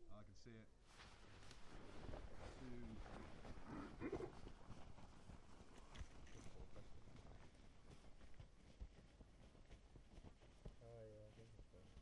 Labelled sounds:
Pharaoh Eagle-Owl (Bubo ascalaphus)
- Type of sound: song